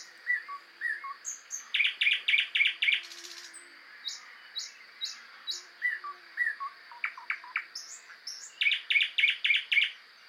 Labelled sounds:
Thrush Nightingale (Luscinia luscinia)
- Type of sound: song